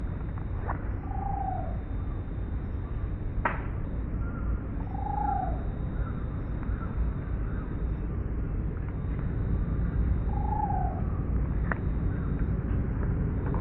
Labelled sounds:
Choco Screech Owl (Megascops centralis)
- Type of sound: call
- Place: Barro Colorado Nature Monument, Colón, Panama
- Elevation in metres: 90
- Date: 2015-03-19 06:00
- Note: Low trill, perhaps a dove? Calls at 0:01, 0:05 & 0:10 Recorded in 90 year-old forest, poor recording, heavily filtered